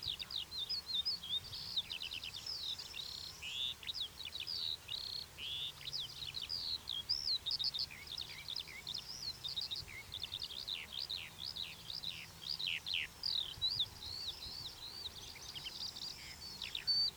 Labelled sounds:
Eurasian Skylark (Alauda arvensis)
- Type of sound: song